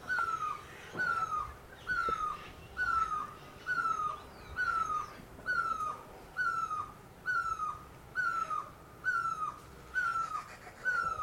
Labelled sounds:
Great Barbet (Psilopogon virens)
- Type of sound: call